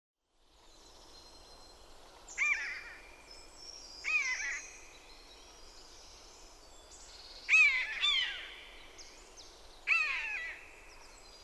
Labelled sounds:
Common Buzzard (Buteo buteo)
- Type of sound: call
- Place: Bierbeek, Vlaams-Brabant, Vlaanderen, Belgium
- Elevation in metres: 110
- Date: 2021-02-04 10:00
- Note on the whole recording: Three birds circling above the forest